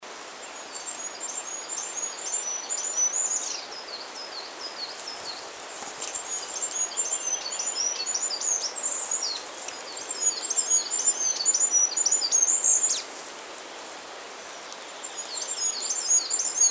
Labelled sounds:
Goldcrest (Regulus regulus)
- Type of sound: song
- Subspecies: regulus
- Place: Plateau de Beille, Pech, Midi-Pyrenees, France
- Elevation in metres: 1800
- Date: 2011-05-15
- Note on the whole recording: Singing this song from pines which I recorded and played back but the song didn't change the bird just got closer with one other